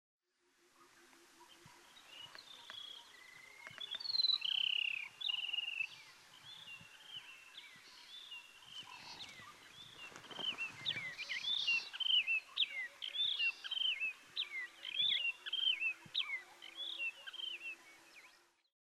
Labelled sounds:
Angolan Lark (Mirafra angolensis)
- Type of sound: song
- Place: Kalwelwa area, Mwinilunga, North-Western province, Zambia
- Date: 2019-09-21 06:30